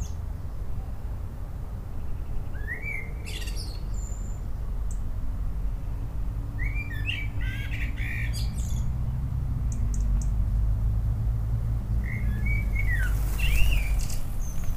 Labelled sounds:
Common Blackbird (Turdus merula)
- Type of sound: song